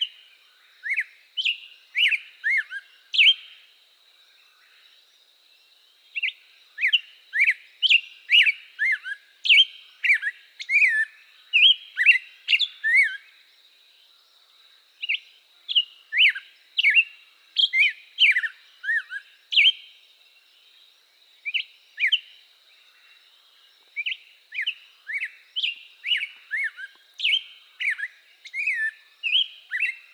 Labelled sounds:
Black-headed Grosbeak (Pheucticus melanocephalus)
- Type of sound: song